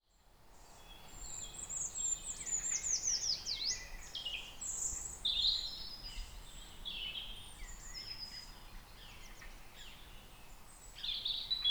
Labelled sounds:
Eurasian Treecreeper (Certhia familiaris)
- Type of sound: song
- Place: Northaw, Herts, United Kingdom
- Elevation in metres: 120
- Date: 2024-03-16 07:35